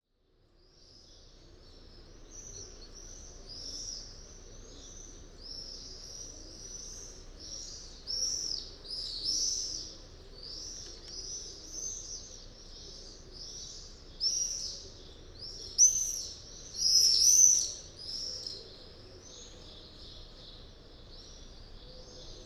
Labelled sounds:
Common Swift (Apus apus)
- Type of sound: call, flight call
- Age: adult
- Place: La Moraña (near Arévalo), Ávila, Castilla y León, Spain
- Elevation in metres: 800
- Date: 2022-07-03 11:00
- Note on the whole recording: Swifts going in and out of the nest around a church. Also `screaming party´